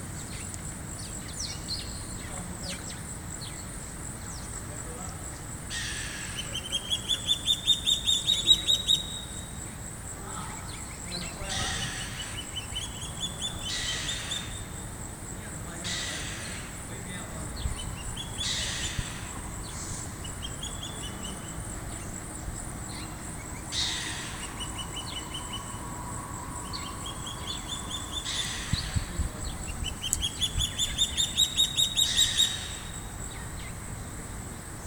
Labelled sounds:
Gabar Goshawk (Micronisus gabar)
- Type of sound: call